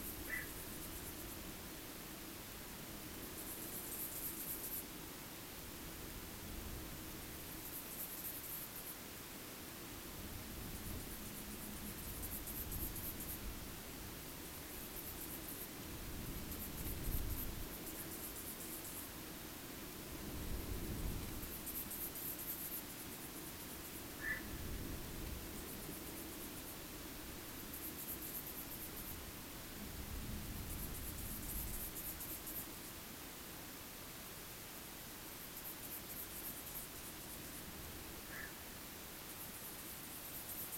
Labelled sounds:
Black-crowned Night Heron (Nycticorax nycticorax)
- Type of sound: nocturnal flight call